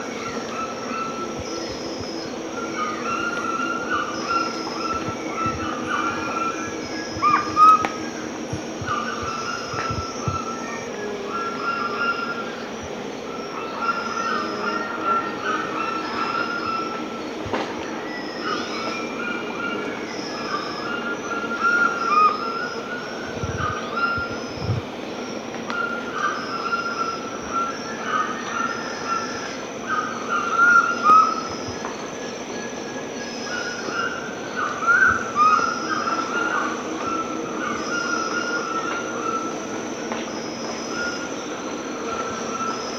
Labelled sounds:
Black-girdled Barbet (Capito dayi)
- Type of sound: song
- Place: Rio Cristalino Jungle Lodge, Mato Grosso, Brazil
- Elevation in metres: 200
- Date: 2005-07-22 08:00
- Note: ID certainty 100%. (Archiv. tape 372 side B track 52 seq. C)